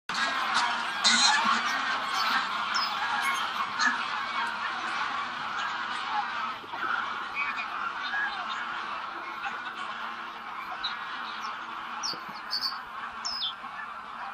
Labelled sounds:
Greylag Goose (Anser anser)
- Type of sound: call, flight call
- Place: Oder-Spree (Wulfersdorfer Teich), Brandenburg, Germany
- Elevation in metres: 40
- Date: 2015-07-11 04:50